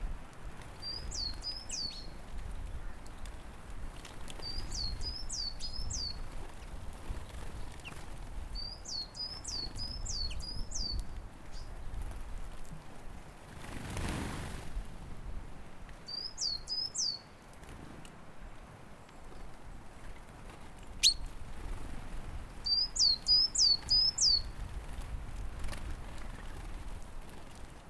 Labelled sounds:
Coal Tit (Periparus ater)
- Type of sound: song
- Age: adult
- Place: Isle of Rum, Scotland, United Kingdom
- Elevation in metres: 10
- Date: 2021-01-31 11:07